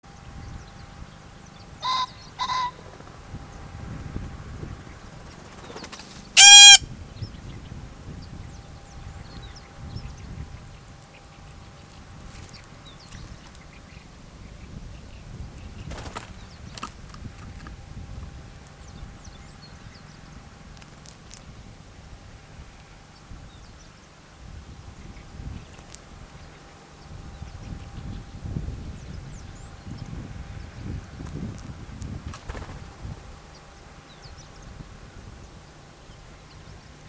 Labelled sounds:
Chinese Grey Shrike (Lanius sphenocercus)
- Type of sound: call
- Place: Khasan, Khasanskiy rayon, Primorskiy kray, Russian Federation
- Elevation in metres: 30
- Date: 2015-05-27 14:30